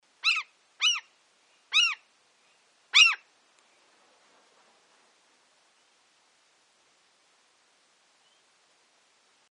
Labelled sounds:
Short-billed Gull (Larus brachyrhynchus)
- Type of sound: call
- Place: Upper Yentna Glacier, Alaska, United States
- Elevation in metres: 1575
- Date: 2012-05-29 05:03